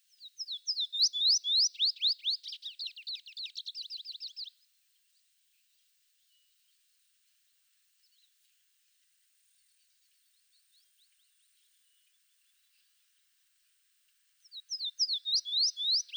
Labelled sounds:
Cinnamon-rumped Seedeater (Sporophila torqueola)
- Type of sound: song